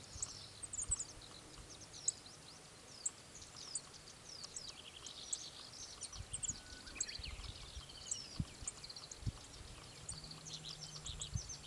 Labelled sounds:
Chestnut-eared Bunting (Emberiza fucata)
- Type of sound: call